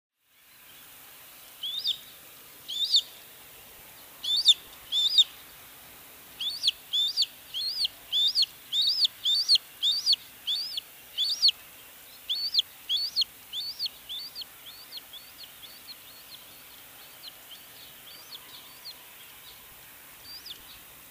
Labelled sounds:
Gull-billed Tern (Gelochelidon nilotica)
- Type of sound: begging call, flight call
- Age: juvenile
- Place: J Street Marina, Chula Vista, San Diego Co, California, United States
- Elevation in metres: 0
- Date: 2020-07-08 06:36
- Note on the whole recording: a lone juvenile made begging call in flight